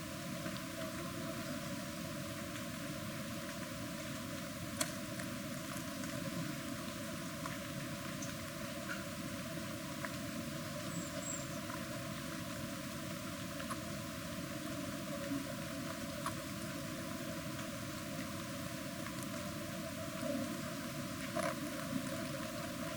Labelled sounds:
Common Blackbird (Turdus merula)